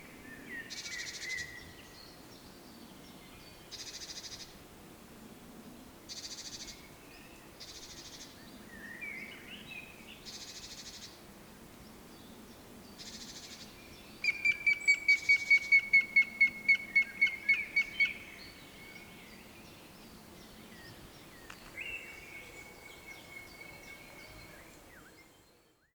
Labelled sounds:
Grey-headed Woodpecker (Picus canus)
- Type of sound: song